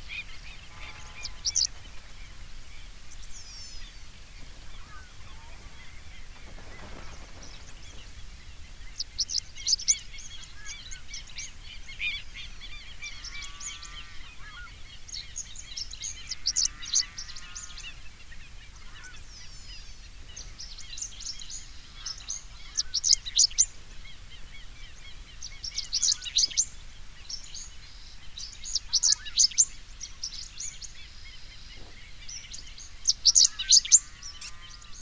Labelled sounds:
Correndera Pipit (Anthus correndera)
- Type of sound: song